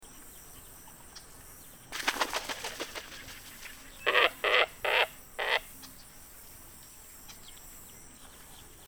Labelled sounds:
Glossy Ibis (Plegadis falcinellus)
- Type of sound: call
- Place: Emeralda Marsh Conservation Area, Lake Co., Florida, United States
- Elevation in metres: 20
- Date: 2012-05-12 12:00
- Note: calls given by an adult bird in a small pool in the middle of a large marsh, flushing as I walked towards it